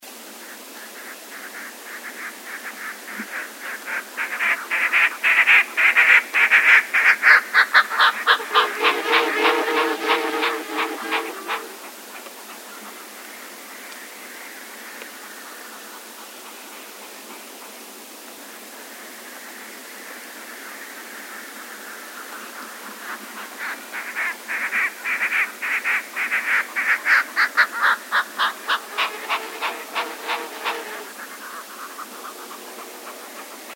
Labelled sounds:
Imperial Snipe (Gallinago imperialis)
- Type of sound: roding
- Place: Yanacocha reserve, Pichincha, Ecuador
- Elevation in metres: 3500
- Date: 2001-01-07 05:30
- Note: Pre-dawn roding display of two individuals